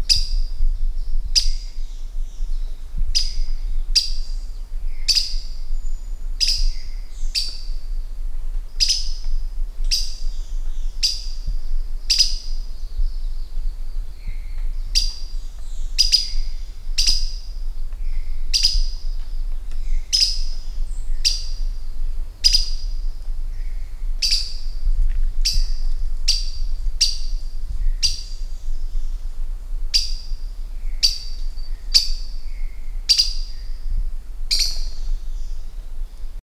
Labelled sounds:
Rufous-breasted Leaftosser (Sclerurus scansor)
- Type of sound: alarm call